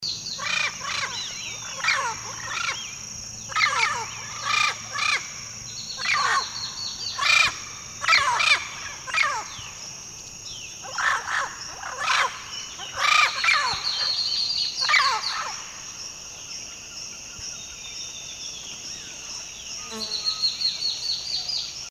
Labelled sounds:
Yellow-crowned Amazon (Amazona ochrocephala)
- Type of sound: call
- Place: Portillo, S of Iberia, Madre de Dios, Peru
- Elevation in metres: 300
- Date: 2011-11-18 05:40
- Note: Natural flight calls from a group of four birds flying low over clearing, then three perching in one tree (the fourth landing in anoter about 40m away) and going silent